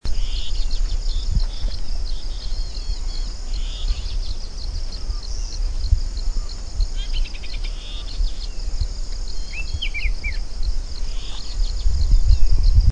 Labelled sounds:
Indian Grassbird (Graminicola bengalensis)
- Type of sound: call
- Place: Manas National Park, Assam, India
- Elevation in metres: 60
- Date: 2017-03-15 17:15